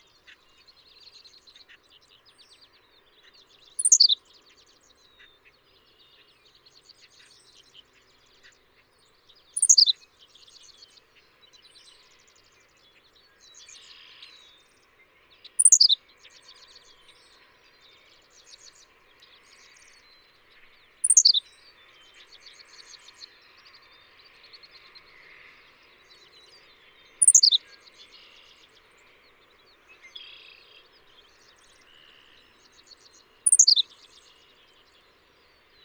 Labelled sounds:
Henslow's Sparrow (Centronyx henslowii)
- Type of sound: song